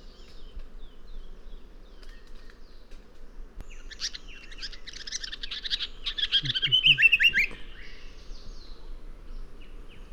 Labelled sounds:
Malagasy Paradise Flycatcher (Terpsiphone mutata)
- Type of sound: song